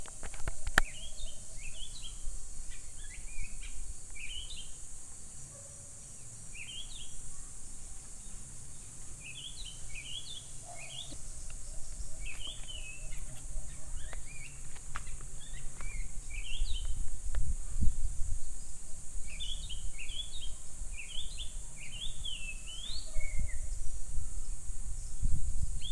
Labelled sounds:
Philippine Magpie-Robin (Copsychus mindanensis)